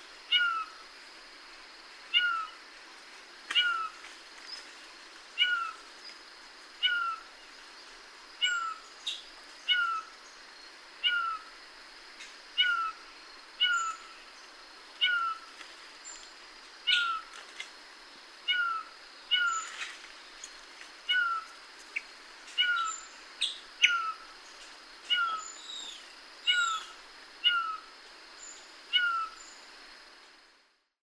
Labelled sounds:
Red-throated Alethe (Chamaetylas poliophrys)
- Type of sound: song